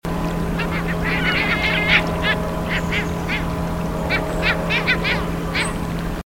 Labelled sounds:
Heermann's Gull (Larus heermanni)
- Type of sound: call
- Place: Rocky Point Bird Observatory, Metchosin, Vancouver Island, BC, Canada
- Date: 2012-09-03 07:06